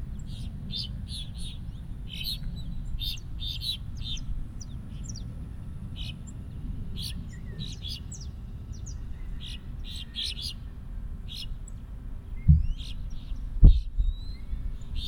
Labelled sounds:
Grey-breasted Martin (Progne chalybea)
- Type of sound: song
- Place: Tucan Country Club & Resort, Panama
- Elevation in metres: 20
- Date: 2017-11-07 07:36
- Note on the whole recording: They were building nests and perching on a small building at hole 5